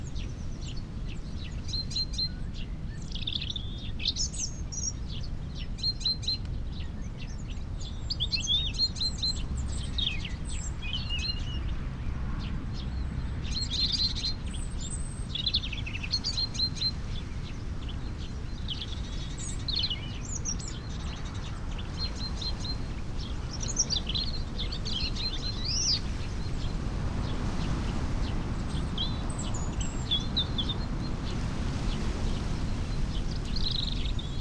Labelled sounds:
Great Tit (Parus major)
- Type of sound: call
- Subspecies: newtoni
- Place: Ryedale District (near Helperthorpe), North Yorkshire, England, United Kingdom
- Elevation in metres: 80
- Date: 2024-02-04 07:30